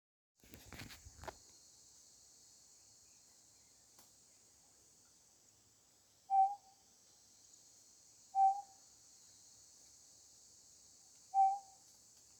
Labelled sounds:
Tropical Boubou (Laniarius major)
- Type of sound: call
- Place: Lake Duluti Arusha, Tanzania
- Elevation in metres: 1300
- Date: 2020-02-04